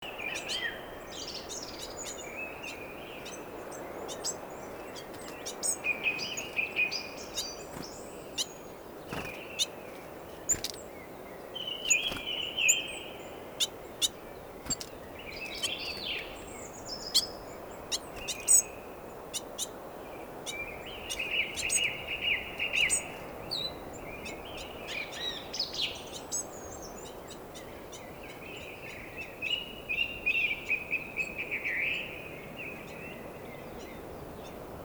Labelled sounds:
Citril Finch (Carduelis citrinella)
- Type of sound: call
- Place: Treschenu-Creyers, Drome, Rhone-Alpes, France
- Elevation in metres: 1600
- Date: 2013-06-04 06:00
- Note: micro nu